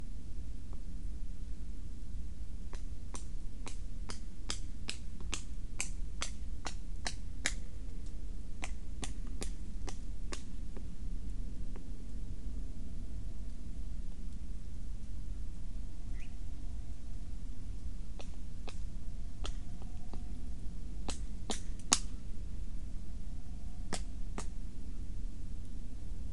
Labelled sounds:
European Nightjar (Caprimulgus europaeus)
- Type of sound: flight call
- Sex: male
- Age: adult
- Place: Bishops Wood, near Chipnall, Shropshire/Staffordshire, England, United Kingdom
- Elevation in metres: 140
- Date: 2020-06-25 03:00
- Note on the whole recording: Flight call and wing clap